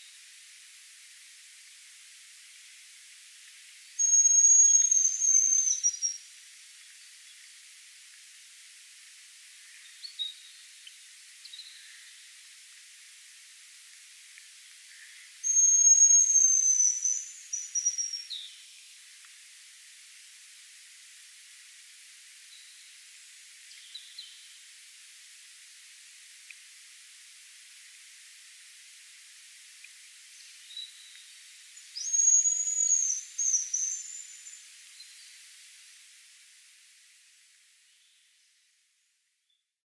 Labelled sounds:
Hazel Grouse (Tetrastes bonasia)
- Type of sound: song